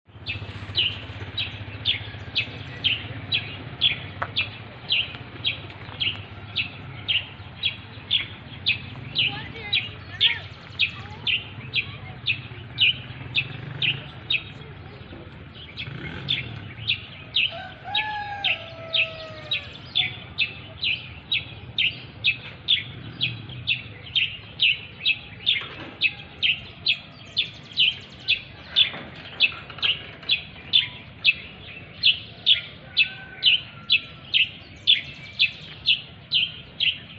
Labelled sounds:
Northern Grey-headed Sparrow (Passer griseus)
- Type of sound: song
- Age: adult
- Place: olasiti arusha, Tanzania
- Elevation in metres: 1300
- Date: 2021-02-05 6:29